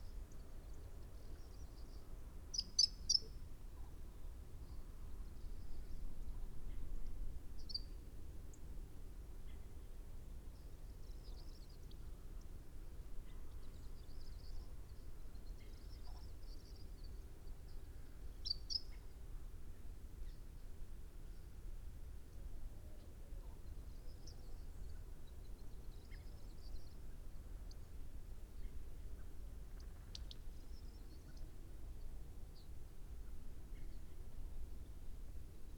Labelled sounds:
Corn Bunting (Emberiza calandra)
- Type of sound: call, flight call, song
- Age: adult
- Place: Ryedale District, (near West Lutton), North Yorkshire, England, United Kingdom
- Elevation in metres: 90
- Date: 2019-12-07 08:49
- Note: Corn bunting song ... ish ... parabolic ... not filtered ... background noise